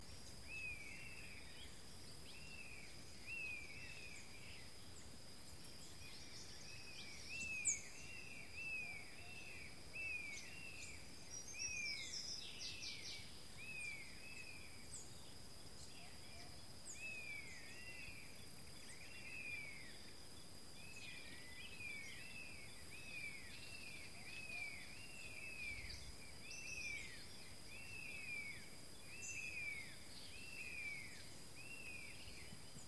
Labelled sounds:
Chilean Elaenia (Elaenia chilensis)
- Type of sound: alarm call, call
- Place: Poções, Bahia, Brazil
- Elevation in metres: 1000
- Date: 2017-02-08 10:35